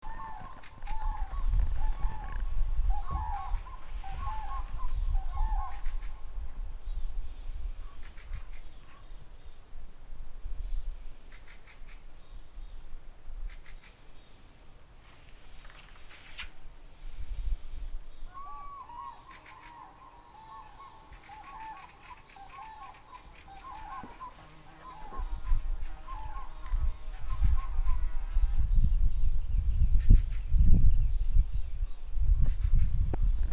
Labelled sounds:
Common Crane (Grus grus)
- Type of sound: call
- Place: Inari (near Enare), Northern Lapland, Lapland, Finland
- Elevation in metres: 120
- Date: 2019-06-13 09:30
- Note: Deux couples : un couple + 2 pulli et un couple avec un pullus dans une tourbière (aapa mire). Cris de contacts probables